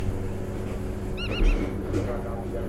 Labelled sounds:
Bar-tailed Godwit (Limosa lapponica)
- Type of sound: nocturnal flight call
- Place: Ferrol (cerca de Narón), A Coruña, Galicia, Spain
- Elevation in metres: 10
- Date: 2021-09-03 23:00